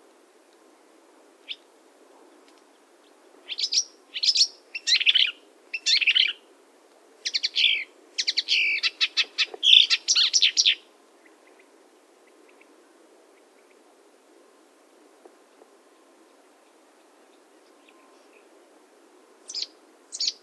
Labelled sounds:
Marsh Warbler (Acrocephalus palustris)
- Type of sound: song